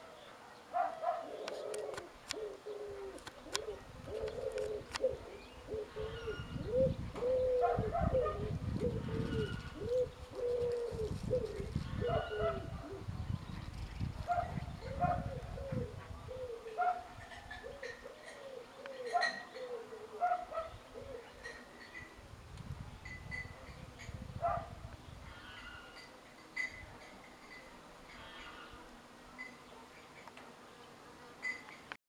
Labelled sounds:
Common Wood Pigeon (Columba palumbus)
- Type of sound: song